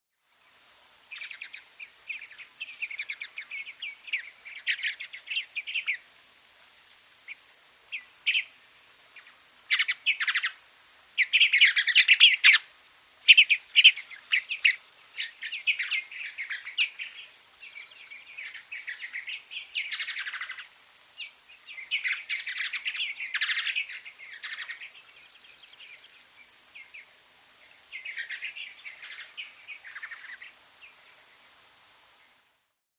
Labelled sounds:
Western Bluebird (Sialia mexicana)
- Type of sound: flight call
- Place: Laguna Mnts, Sunrise Highway, mile 19 pullout, San Diego County, California, United States
- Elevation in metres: 1700
- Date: 2022-02-20 09:22